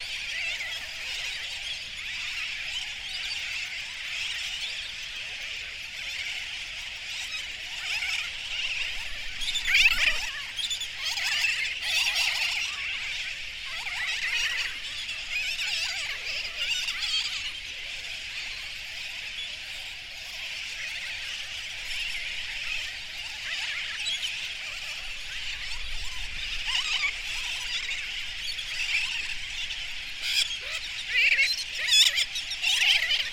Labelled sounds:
Sooty Tern (Onychoprion fuscatus)
- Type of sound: call
- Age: adult, juvenile
- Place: Bird Island, Seychelles
- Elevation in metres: 0
- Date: 2018-09-14 15:30
- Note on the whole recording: close-up colony calls: adults with young begging